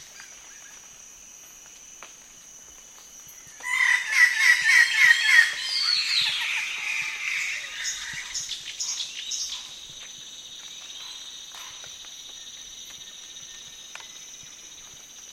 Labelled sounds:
Standardwing (Semioptera wallacii)